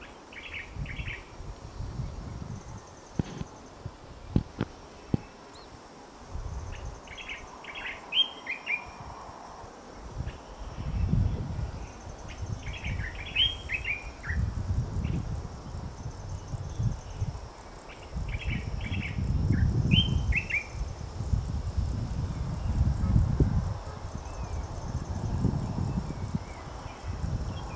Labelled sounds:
Common Bulbul (Pycnonotus barbatus)
- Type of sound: song
- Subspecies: inornatus
- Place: Shai Hills Reserve, Ghana
- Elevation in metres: 30
- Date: 2021-10-28 10:00